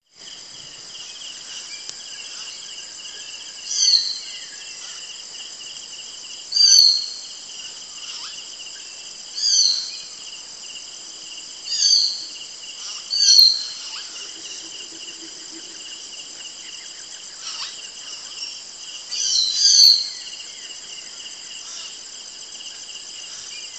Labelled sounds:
Southern Hill Myna (Gracula indica)
- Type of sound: call
- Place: Parambikulam Tiger Reserve, Palakkad, Kerala, India
- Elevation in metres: 500
- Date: 2016-10-10 06:09